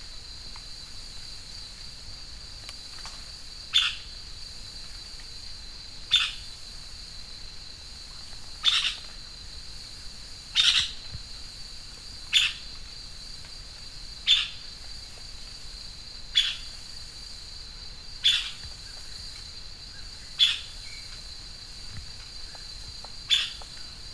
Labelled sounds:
White-spotted Woodpecker (Veniliornis spilogaster)
- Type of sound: call